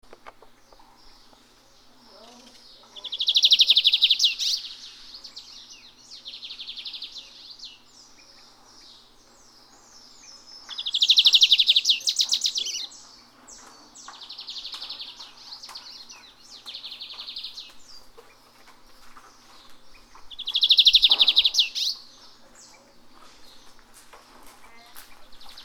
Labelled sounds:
Lined Seedeater (Sporophila lineola)
- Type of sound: song
- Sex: male
- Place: Santa Maria da Serra, São Paulo, Brazil
- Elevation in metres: 500
- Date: 2016-12-13 15:00
- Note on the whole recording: FCF01886 - Fonoteca Casa da Floresta